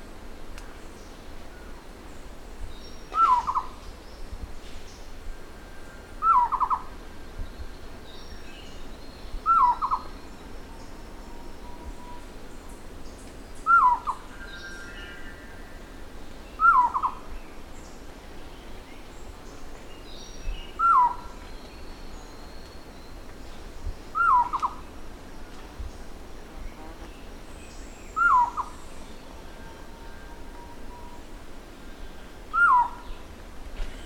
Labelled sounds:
Tepui Antpitta (Myrmothera simplex)
- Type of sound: call